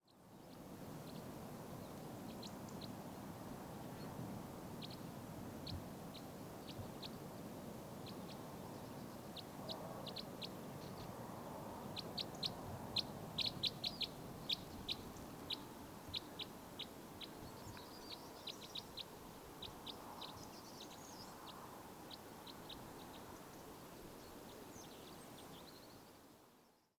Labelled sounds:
Red Crossbill (Loxia curvirostra)
- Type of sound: call, flight call
- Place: Cabranosa, Sagres, Vila do Bispo, Faro, Portugal
- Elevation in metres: 60
- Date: 2021-10-24 08:30